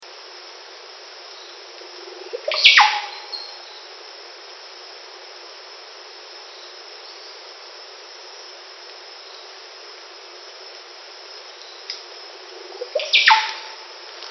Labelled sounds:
Russet-backed Oropendola (Psarocolius angustifrons)
- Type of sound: song
- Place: Finca San Jorge, Morelia/Caquetá, Colombia
- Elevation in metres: 240
- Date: 2020-04-22 17:30